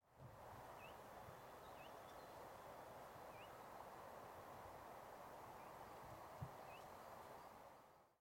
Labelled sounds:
Black-winged Kite (Elanus caeruleus)
- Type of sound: flight call
- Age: adult
- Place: Alvega (near Ortiga), Abrantes, Santarém, Portugal
- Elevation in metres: 30
- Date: 2022-01-13 17:00